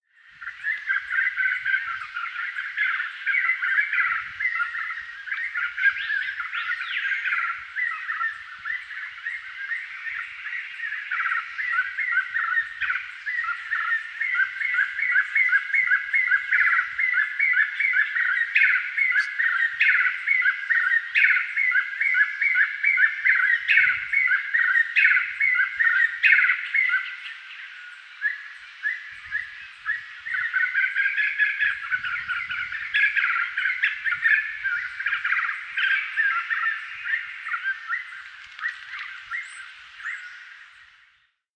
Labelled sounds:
Black-fronted Nunbird (Monasa nigrifrons)
- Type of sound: song
- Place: Cocha Camungo, Madre de Dios, Peru
- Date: 2009-07-25 08:00
- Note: ID certainty 100%. (Archiv. tape 544 side A track 75 seq. A)